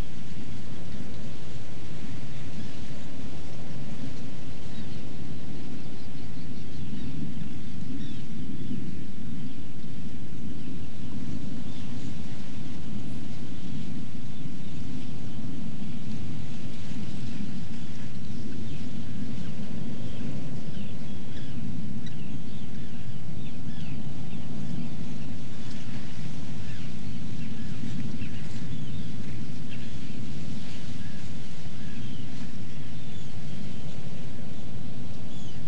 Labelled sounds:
Common Tern (Sterna hirundo)
- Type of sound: nocturnal flight call